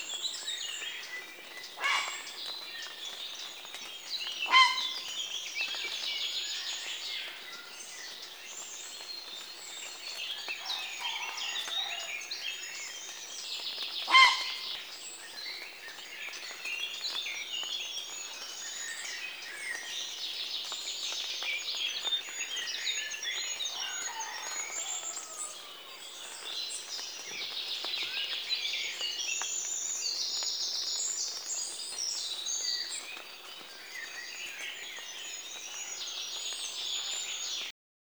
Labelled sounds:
Grey Heron (Ardea cinerea)